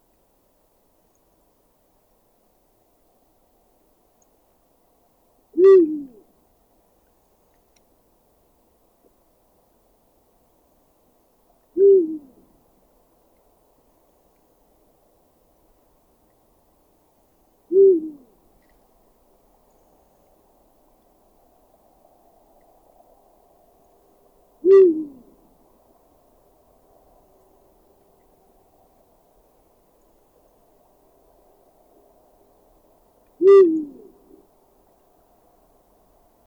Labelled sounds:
Eurasian Eagle-Owl (Bubo bubo)
- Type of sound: call